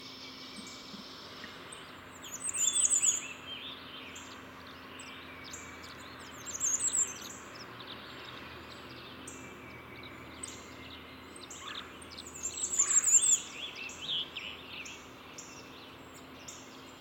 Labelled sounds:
Bay-breasted Warbler (Setophaga castanea)
- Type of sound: song
- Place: Cow Path Lane, Hollis, Hillsborough County, New Hampshire, United States
- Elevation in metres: 90
- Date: 2021-05-21 05:30